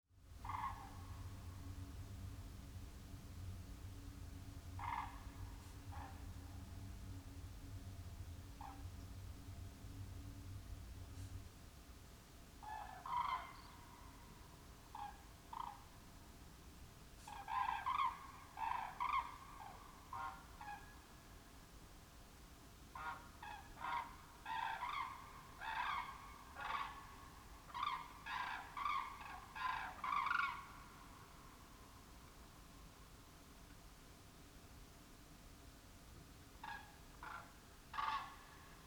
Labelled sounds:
Common Crane (Grus grus)
- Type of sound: nocturnal flight call
- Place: Cordes-sur-Ciel, Tarn, Occitanie, France
- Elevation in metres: 280
- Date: 2022-12-01 23:30